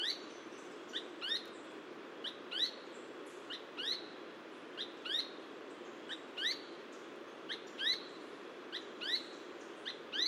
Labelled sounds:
Azara's Spinetail (Synallaxis azarae)
- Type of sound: song
- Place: Otun Quimbaya, Colombia
- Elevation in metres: 2000
- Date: 2017-01-12 08:30